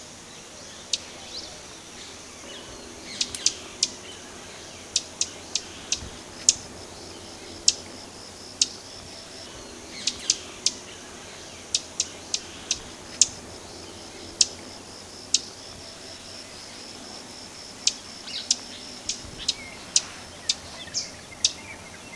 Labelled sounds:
Dusky Warbler (Phylloscopus fuscatus)
- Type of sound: call
- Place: Ghasaula, Bharatpur, Rajasthan, India
- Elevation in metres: 180
- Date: 1986-02-13 16:00
- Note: One in low bushes along canal through forested marsh, on east side of the reserve